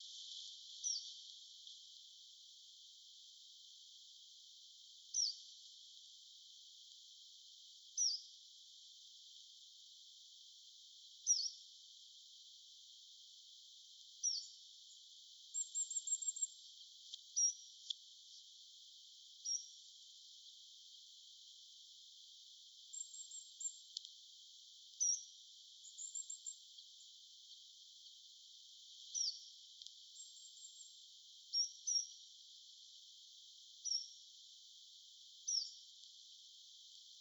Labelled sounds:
Yellow-browed Warbler (Phylloscopus inornatus)
- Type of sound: call
- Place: Sore, Landes, Nouvelle-Aquitaine, France
- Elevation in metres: 70
- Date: 2020-11-21 17:55
- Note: Remix pour rapprocher divers cris (intervalles raccourcis) et filtre bas pour bruits parasites. Enregistrement au crépuscule et au téléphone portable